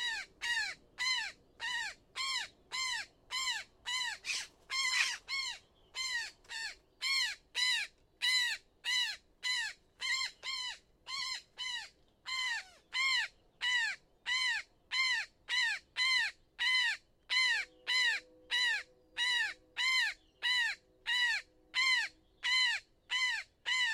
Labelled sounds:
Brown Jay (Psilorhinus morio)
- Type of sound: call